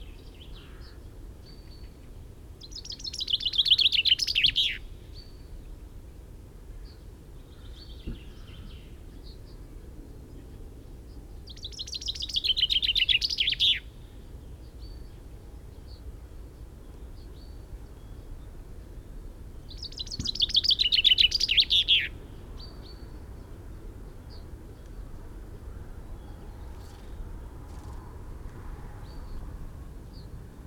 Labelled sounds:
Common Chaffinch (Fringilla coelebs)
- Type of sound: song
- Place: Ryedale District (near West Lutton), North Yorkshire, England, United Kingdom
- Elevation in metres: 100
- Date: 2011-03-12 08:11